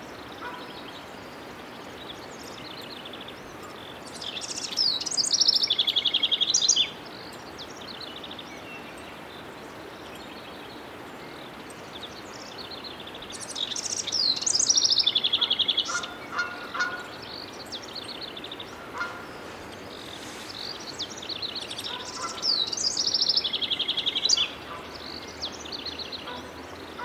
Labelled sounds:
House Wren (Troglodytes aedon)
- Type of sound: song